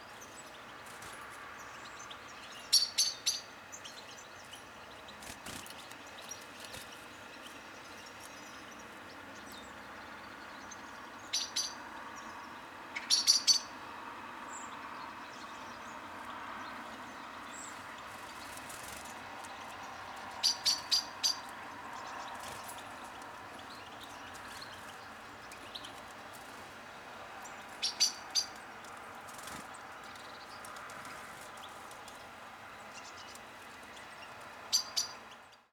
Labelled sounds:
Common Blackbird (Turdus merula)
- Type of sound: call